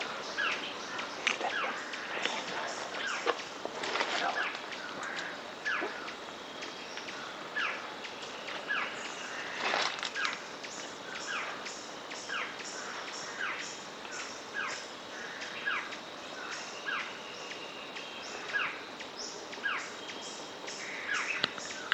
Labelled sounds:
Plain Antvireo (Dysithamnus mentalis)
- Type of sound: call
- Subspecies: napensis
- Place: Wildsumaco, 5km NW Guagua Sumaco, Napo, Ecuador
- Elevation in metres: 1400
- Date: 2011-02-16 7:45